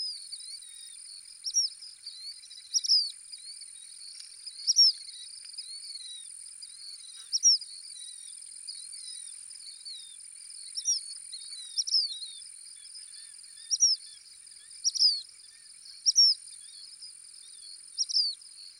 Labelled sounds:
Black Phoebe (Sayornis nigricans)
- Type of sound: call
- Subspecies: semiater
- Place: Privanzas Los Mochis Ahome, Sinaloa, Mexico
- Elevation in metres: 10
- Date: 2019-08-03 07:00
- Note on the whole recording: wildtronics mono amplified. Tascam Dr05 calling from an expose perch